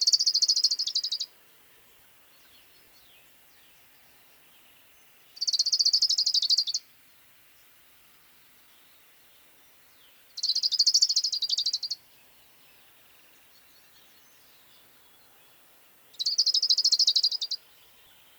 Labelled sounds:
Orange-crowned Warbler (Leiothlypis celata)